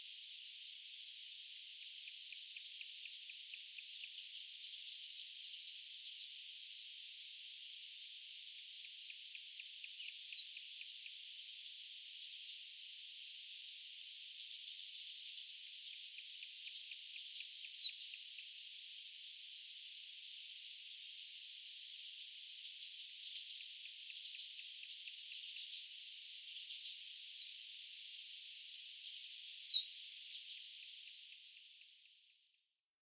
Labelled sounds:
Scrub Blackbird (Dives warczewiczi)
- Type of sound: call
- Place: Vilcabamba, Loja, Ecuador
- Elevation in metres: 1600
- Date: 2014-12-12 17:00